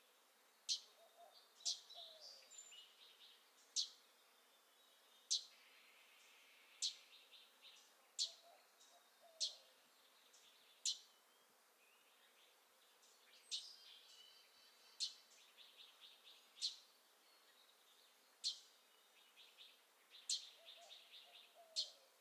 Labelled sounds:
Common Yellowthroat (Geothlypis trichas)
- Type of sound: call, song
- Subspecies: scirpicola
- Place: Bill Williams River NWR, Arizona, United States
- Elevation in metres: 150
- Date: 2019-04-21 08:15
- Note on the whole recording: Second cut of this pair; singing bird is the same as XC493285